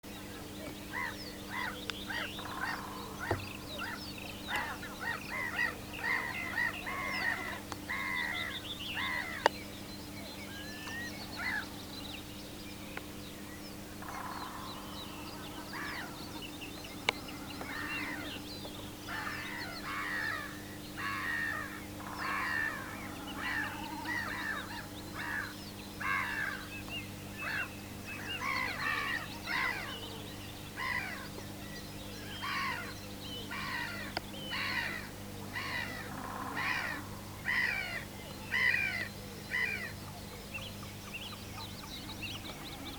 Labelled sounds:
Black-headed Gull (Chroicocephalus ridibundus)
- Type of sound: flight call
- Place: Petropavlovo, Kilemarskiy Rayon, Respublika Mariy El, Russian Federation
- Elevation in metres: 90
- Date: 2019-05-05 06:30